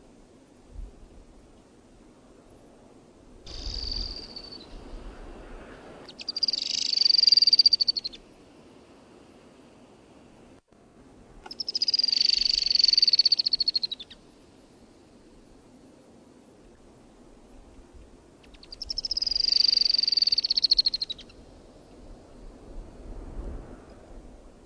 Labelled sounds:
Rusty-vented Canastero (Asthenes dorbignyi)